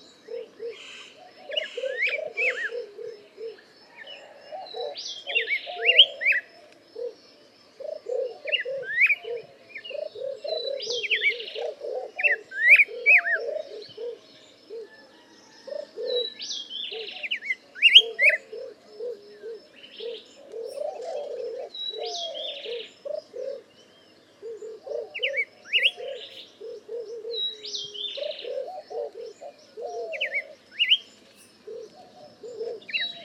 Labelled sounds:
Russet-crowned Motmot (Momotus mexicanus)